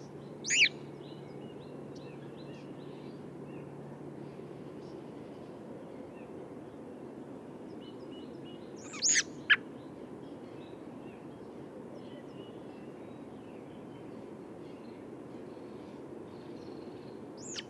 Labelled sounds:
American Robin (Turdus migratorius)
- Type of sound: call